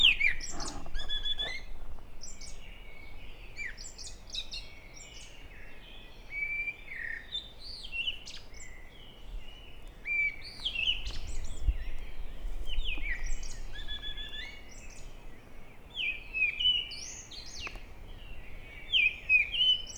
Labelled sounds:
Great Thrush (Turdus fuscater)
- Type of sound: call
- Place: Cundinamarca, Guasca, Reserva Forestal Río Blanco, Finca Carpatos, Palacio, Colombia
- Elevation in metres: 3000
- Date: 2016-01-10 05:30